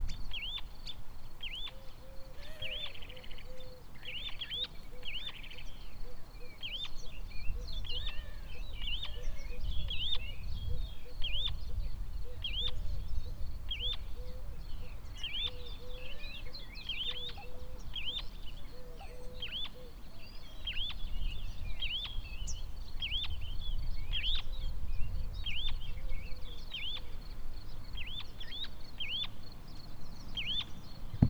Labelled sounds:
Semipalmated Plover (Charadrius semipalmatus)
- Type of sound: call
- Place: Paul da Pedreira do Cabo Da Praia, Praia da Vitória, Azores, Portugal
- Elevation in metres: 0
- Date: 2022-05-09 19:46